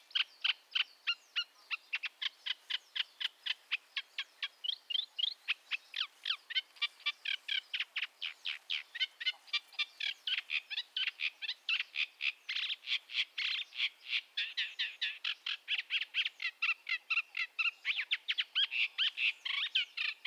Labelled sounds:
Eurasian Reed Warbler (Acrocephalus scirpaceus)
- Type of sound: song